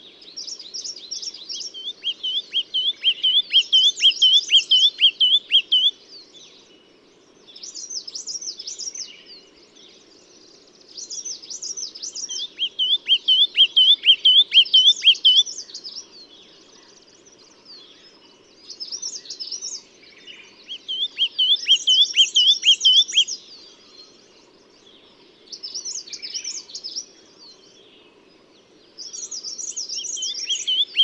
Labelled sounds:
Yellow-cheeked Tit (Machlolophus spilonotus)
- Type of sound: song
- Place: Baihualing, Gaoligongshan, Yunnan, China
- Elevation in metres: 2600
- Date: 2014-04-27 06:50
- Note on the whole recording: Singing from prominent perch